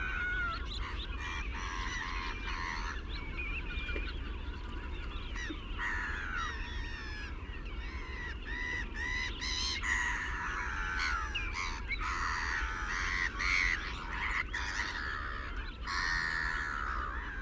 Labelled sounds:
Black-headed Gull (Chroicocephalus ridibundus)
- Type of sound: call
- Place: Suffolk Coastal District (near Gedgrave), Suffolk, England, United Kingdom
- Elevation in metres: 0
- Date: 2000-08-21 07:16